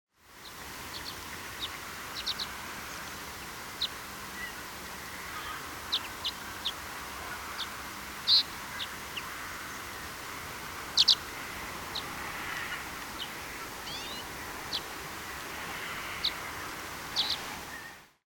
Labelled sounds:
Lesser Redpoll (Acanthis cabaret)
- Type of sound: flight call
- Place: Kalmthoutse Heide, Antwerpen, Belgium
- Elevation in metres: 20
- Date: 2020-10-31 08:50
- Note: Two birds in flight on migration